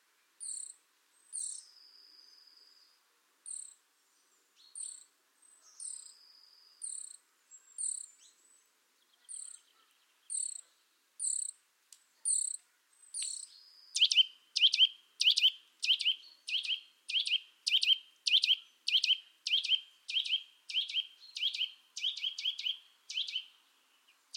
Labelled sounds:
Eurasian Nuthatch (Sitta europaea)